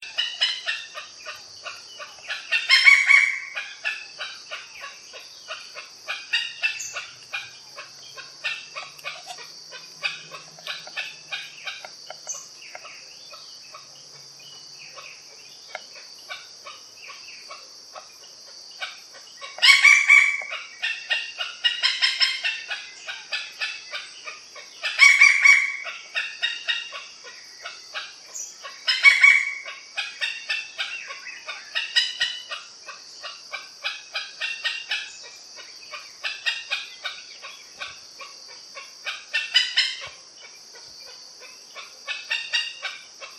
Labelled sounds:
Grey-cowled Wood Rail (Aramides cajaneus)
- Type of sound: alarm call
- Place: Silvânia, Goiás, Floresta Nacional de Silvânia., Brazil
- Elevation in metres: 950
- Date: 2019-02-02 9:08